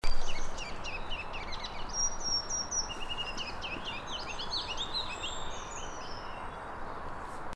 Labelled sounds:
Ruby-crowned Kinglet (Corthylio calendula)